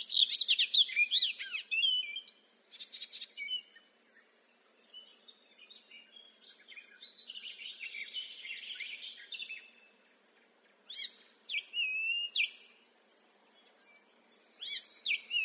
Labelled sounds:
Icterine Warbler (Hippolais icterina)
- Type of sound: song